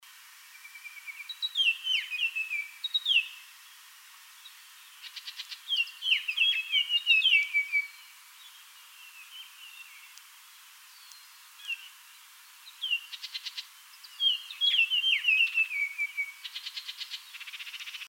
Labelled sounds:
Baltimore Oriole (Icterus galbula)
- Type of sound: song
- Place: Tawas Point, Michigan, United States
- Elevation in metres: 180
- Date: 2016-05-21 05:30